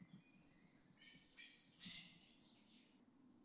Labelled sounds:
Golden Pheasant (Chrysolophus pictus)
- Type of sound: song
- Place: Lytham Hall, Lytham, Fylde, Lancashire, England, United Kingdom
- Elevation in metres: 10
- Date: 2011-04-27 11:00
- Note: non-established introduced population. Recorded using a Sony PCM-M10 digital audio recorder